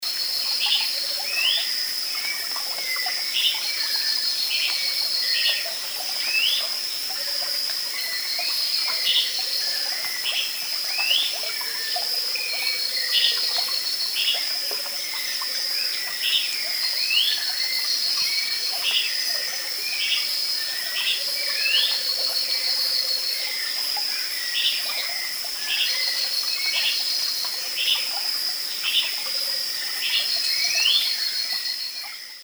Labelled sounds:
Fuscous Flycatcher (Cnemotriccus fuscatus)
- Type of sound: dawn song
- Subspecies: fuscatus
- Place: Ubatuba, SP. Folha Seca, Brazil
- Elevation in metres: 30
- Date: 1997-12-13 05:45
- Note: In water-logged humid forest, by a stream